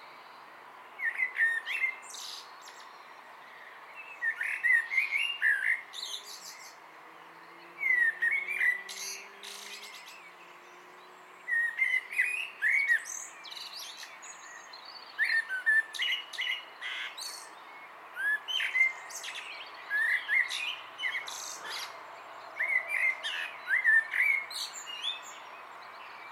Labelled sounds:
Common Blackbird (Turdus merula)
- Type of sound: song